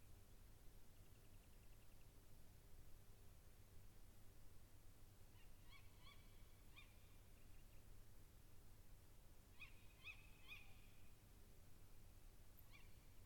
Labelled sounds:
Tawny Owl (Strix aluco)